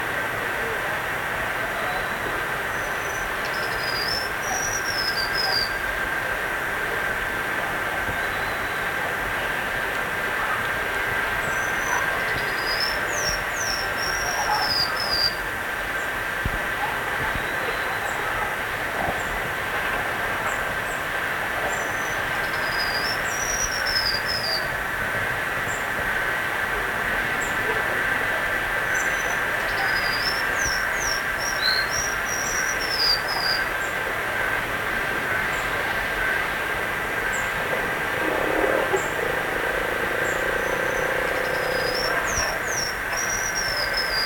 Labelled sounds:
White-gorgeted Flycatcher (Anthipes monileger)
- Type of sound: song